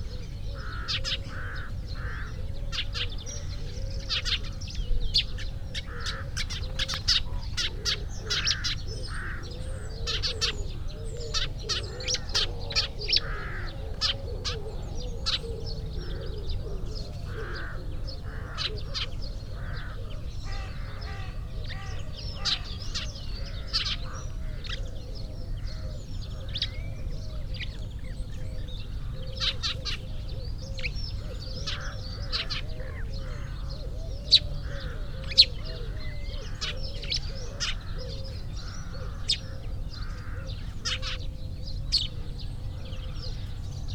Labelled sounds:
Eurasian Tree Sparrow (Passer montanus)
- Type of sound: call